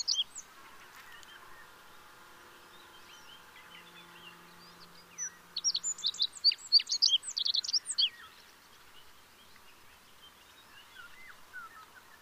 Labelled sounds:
Rock Bunting (Emberiza cia)
- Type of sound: song